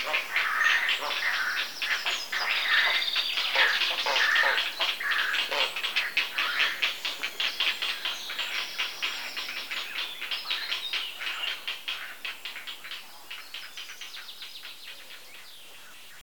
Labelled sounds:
Grey Heron (Ardea cinerea)